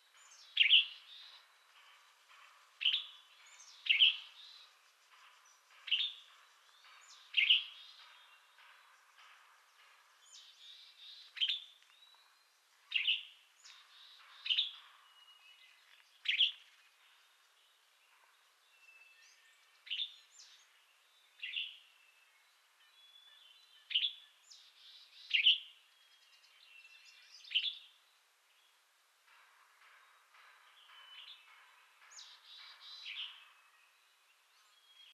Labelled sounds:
Western Tanager (Piranga ludoviciana)